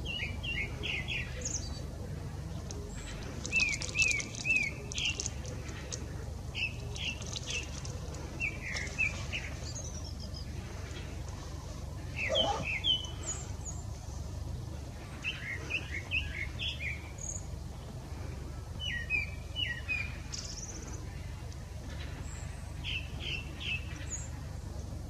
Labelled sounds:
Grey-backed Thrush (Turdus hortulorum)
- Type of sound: call